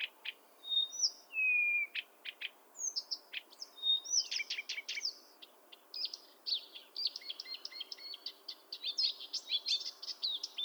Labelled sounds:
Blyth's Reed Warbler (Acrocephalus dumetorum)
- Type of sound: song